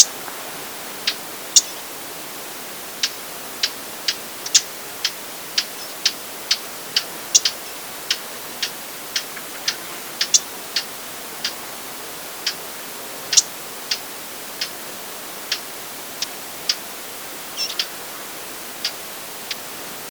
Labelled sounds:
Mourning Warbler (Geothlypis philadelphia)